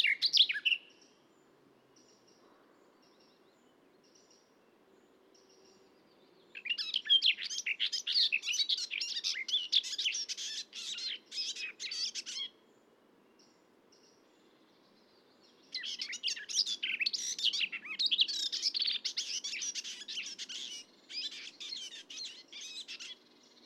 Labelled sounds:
Garden Warbler (Sylvia borin)
- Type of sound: song